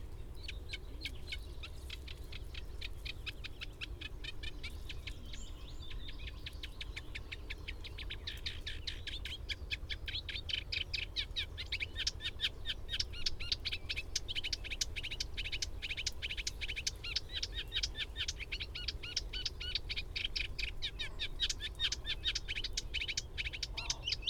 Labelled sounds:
Eurasian Reed Warbler (Acrocephalus scirpaceus)
- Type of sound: song